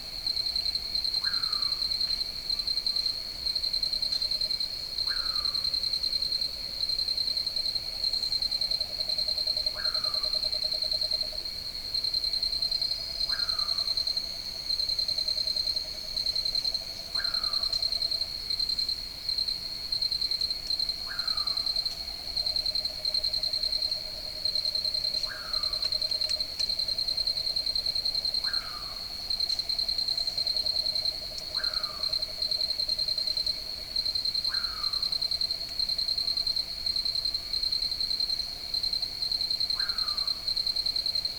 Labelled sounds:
Ocellated Poorwill (Nyctiphrynus ocellatus)
- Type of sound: song